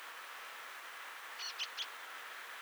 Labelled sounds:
Ring Ouzel (Turdus torquatus)
- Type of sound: nocturnal flight call
- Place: Plaça Vila VNG - Catalunya, Spain
- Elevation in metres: 20
- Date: 2022-10-28 06:20